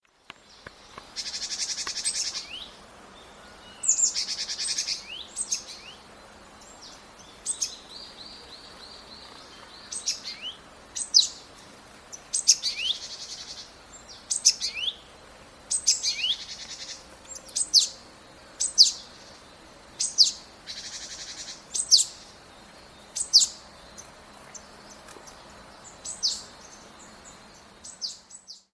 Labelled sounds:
Japanese Tit (Parus minor)
- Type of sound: call
- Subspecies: minor
- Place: West Daejeon, South Korea
- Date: 2011-06-06 07:17